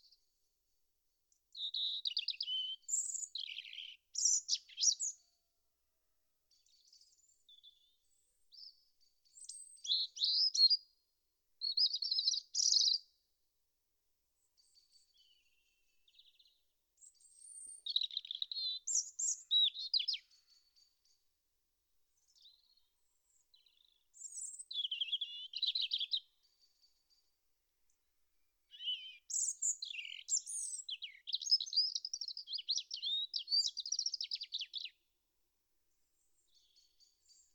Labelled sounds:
European Robin (Erithacus rubecula)
- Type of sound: song